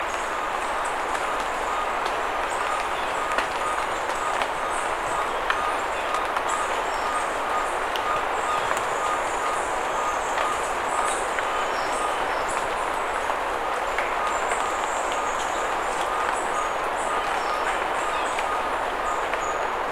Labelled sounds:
Cloud-forest Pygmy Owl (Glaucidium nubicola)
- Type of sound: song
- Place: Mindo Loma, Pichincha, Ecuador
- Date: 2006-02-26 09:00